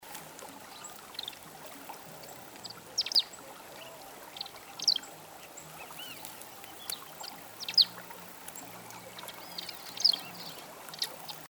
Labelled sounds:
White-banded Swallow (Atticora fasciata)
- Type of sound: call, song
- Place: Finca San Jorge, Morelia/Caquetá, Colombia
- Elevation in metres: 240
- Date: 2021-01-31 11:30